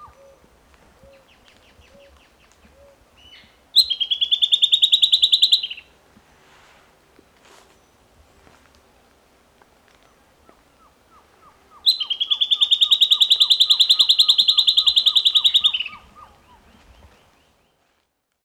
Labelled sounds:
Silvered Antbird (Sclateria naevia)
- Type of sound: song